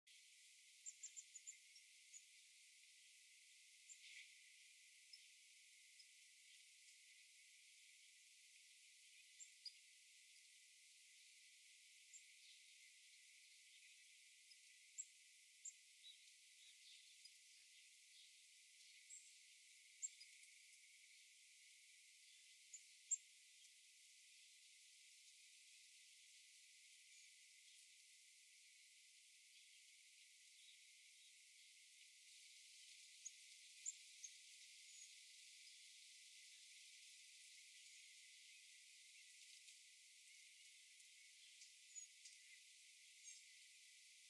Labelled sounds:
Great Tit (Parus major)
- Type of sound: call
- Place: universidad pablo olavide, sevilla, andalucía, Spain
- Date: 2015-11-29